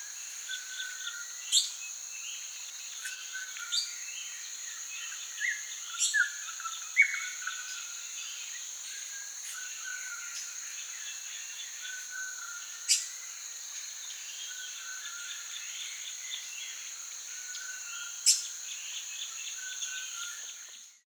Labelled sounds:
Crested Malimbe (Malimbus malimbicus)
- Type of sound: call